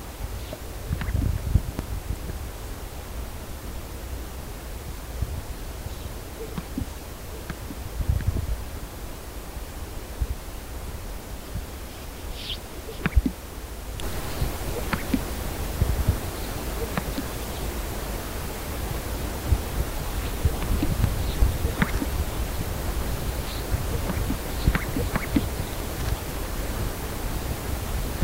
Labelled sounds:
Sage Grouse (Centrocercus urophasianus)
- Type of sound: Song?